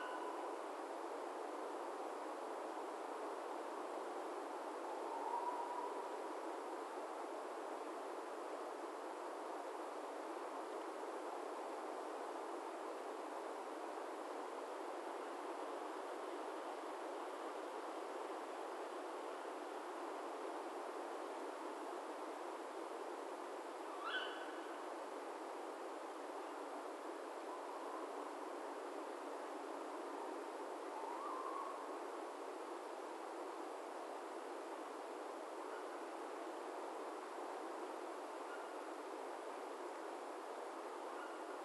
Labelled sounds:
Tawny Owl (Strix aluco)
- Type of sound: call